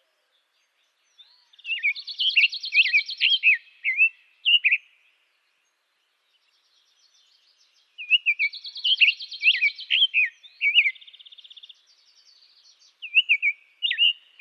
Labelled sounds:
Summer Tanager (Piranga rubra)
- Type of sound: song